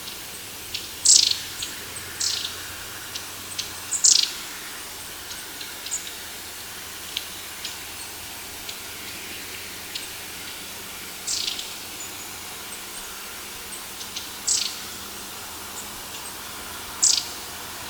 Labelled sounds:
Long-tailed Tit (Aegithalos caudatus)
- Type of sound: call